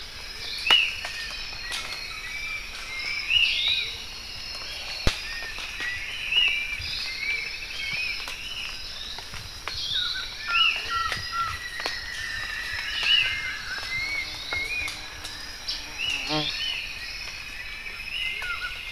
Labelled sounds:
Spot-winged Antshrike (Pygiptila stellaris)
- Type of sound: song
- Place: Rio Cristalino Jungle Lodge, Mato Grosso, Brazil
- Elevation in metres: 200
- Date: 2005-07-23 06:30
- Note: ID certainty 90%. (Archiv. tape 373 side A track 49 seq. B)